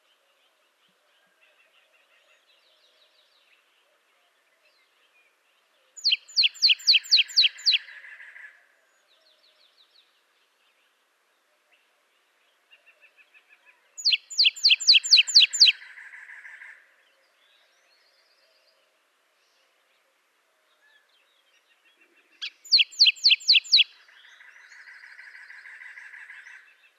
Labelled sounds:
Canyon Towhee (Melozone fusca)
- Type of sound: song